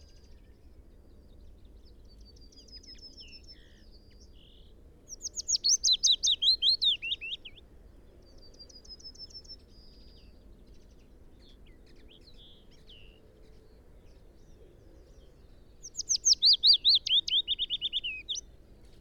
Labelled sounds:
Willow Warbler (Phylloscopus trochilus)
- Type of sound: song